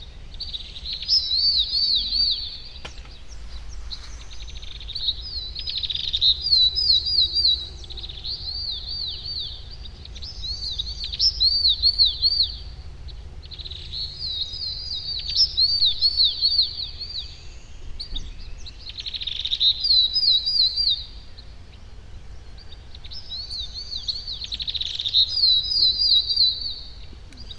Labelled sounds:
Vinous-throated Parrotbill (Sinosuthora webbiana)
- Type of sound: song